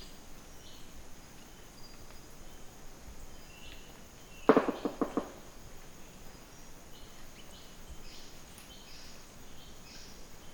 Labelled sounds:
Crimson-bellied Woodpecker (Campephilus haematogaster)
- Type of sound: drumming